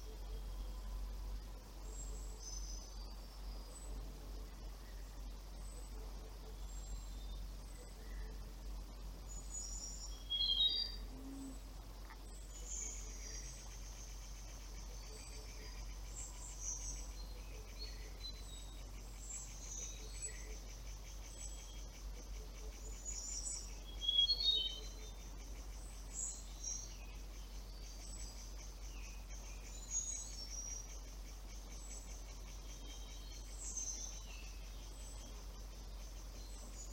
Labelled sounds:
White-tailed Robin (Myiomela leucura)
- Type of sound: call